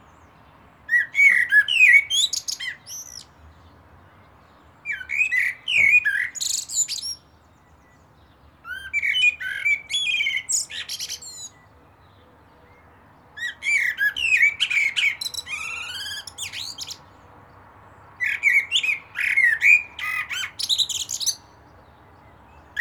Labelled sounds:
Common Blackbird (Turdus merula)
- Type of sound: song